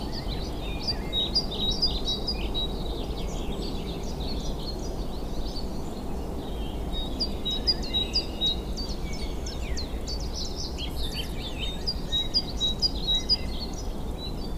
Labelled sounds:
Great Tit (Parus major)
- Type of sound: song
- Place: Hoog Soeren, Apeldoorn, Gelderland, Netherlands
- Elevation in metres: 60
- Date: 2021-04-28 07:40